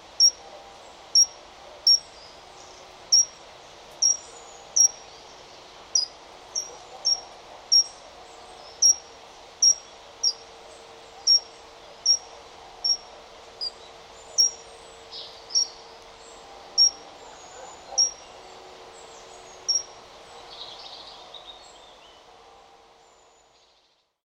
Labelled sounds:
Short-toed Treecreeper (Certhia brachydactyla)
- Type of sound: call